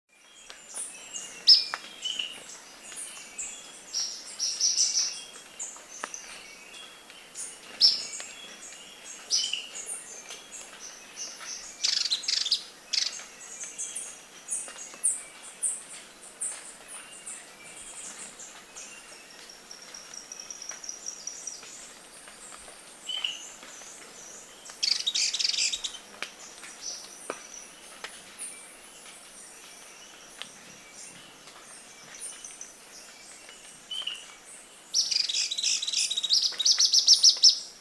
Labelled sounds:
Ornate Flycatcher (Myiotriccus ornatus)
- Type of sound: call, song
- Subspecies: stellatus
- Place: Esmeraldas: San Vicente Alto, Cordillera de Lachas, Cotacachi-Cayapas Ecological Reserve, Ecuador
- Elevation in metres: 1750
- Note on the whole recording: Moore et al. 2013: Bird Sounds of Ecuador DVD Territory dispute of 2 birds